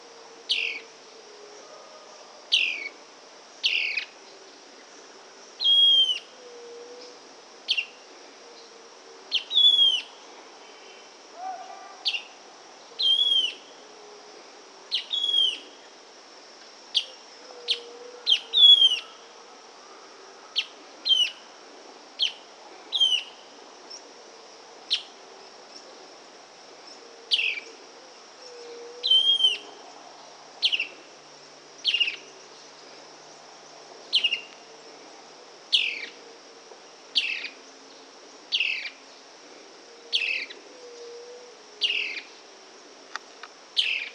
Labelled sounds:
Spot-backed Antshrike (Hypoedaleus guttatus)
- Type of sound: alarm call, call
- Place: Laurentino, State of Santa Catarina, Brazil
- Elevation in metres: 380
- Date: 2022-05-27 10:00